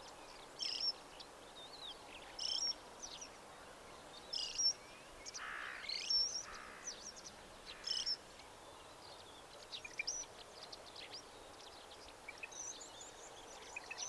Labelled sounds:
Iberian Grey Shrike (Lanius meridionalis)